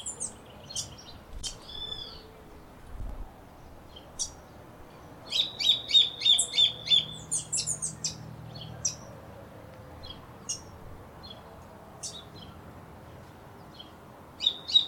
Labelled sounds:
Orange-eyed Thornbird (Phacellodomus erythrophthalmus)
- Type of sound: song